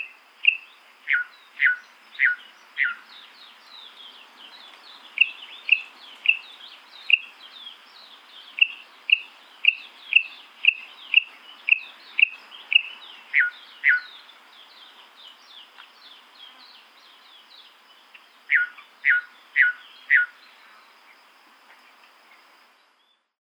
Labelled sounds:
Pale Batis (Batis soror)
- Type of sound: call